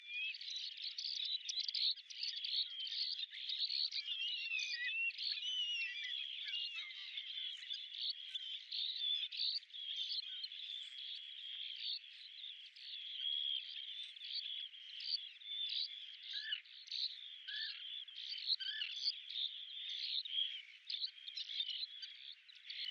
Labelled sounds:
Broad-billed Sandpiper (Calidris falcinellus)
- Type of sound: flight call
- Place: Sandvik, Ölands södra udde, Ottenby, Sweden
- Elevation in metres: 0
- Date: 2022-07-28 17:30